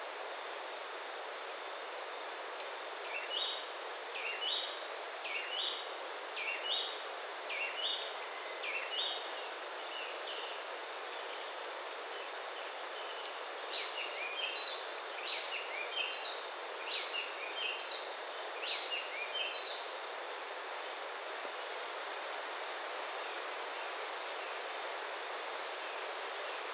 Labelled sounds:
Chestnut-capped Brushfinch (Arremon brunneinucha)
- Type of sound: song
- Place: Santuario de Flora y Fauna Otún-Quimbaya, Pereira, Risaralda, Colombia
- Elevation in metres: 1700
- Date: 2018-11-12 06:30